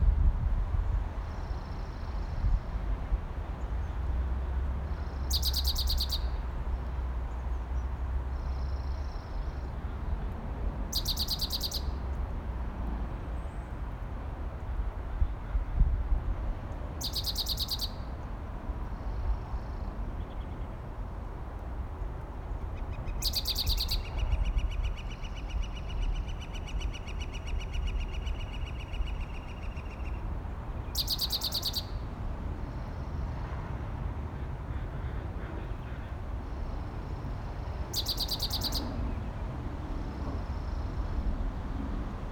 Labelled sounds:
Spotted Towhee (Pipilo maculatus)
- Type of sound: song